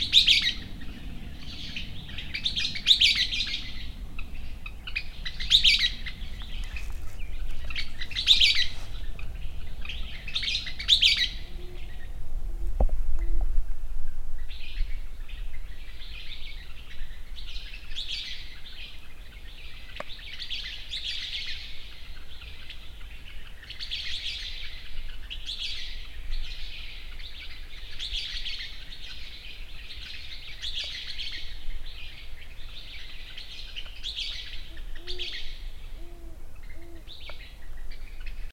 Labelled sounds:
Western Kingbird (Tyrannus verticalis)
- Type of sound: song